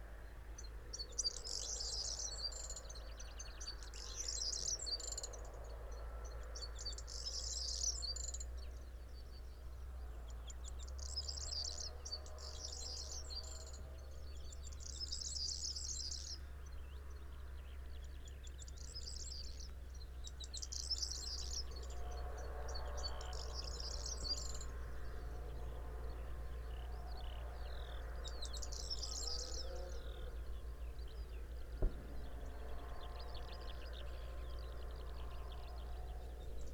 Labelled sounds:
Corn Bunting (Emberiza calandra)
- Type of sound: song